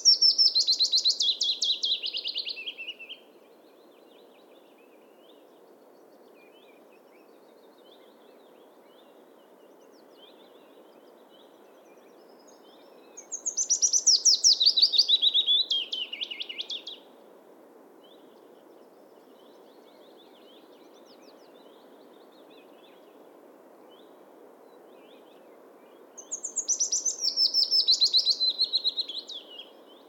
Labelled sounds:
Willow Warbler (Phylloscopus trochilus)
- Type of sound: song